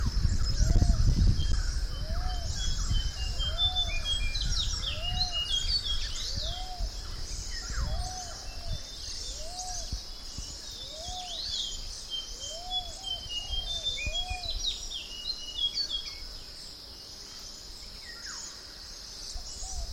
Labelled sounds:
Lesser Shortwing (Brachypteryx leucophris)
- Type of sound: song
- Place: Subo, Apui, Alor, Indonesia
- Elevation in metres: 1000
- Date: 2014-04-05 07:21